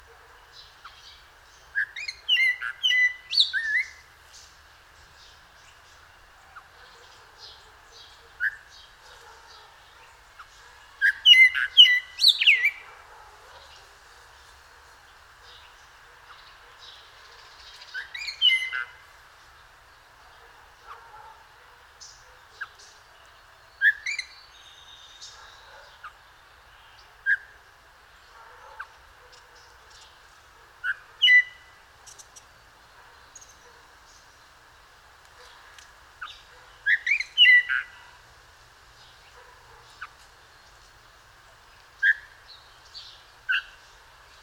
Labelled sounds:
Blue Mockingbird (Melanotis caerulescens)
- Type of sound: call, song
- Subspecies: caerulescens
- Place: Mx, Distrito Federal, Lomas de Bezares, Calle Colina, Mexico
- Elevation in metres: 2400
- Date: 2019-02-24 09:00
- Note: wildtronics mono amplified Tascam DR05 bird hide in the follage, but seen